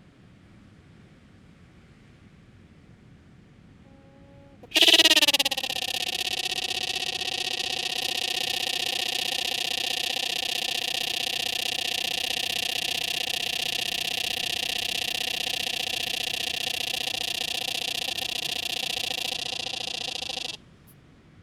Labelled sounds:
Grey Petrel (Procellaria cinerea)
- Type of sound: song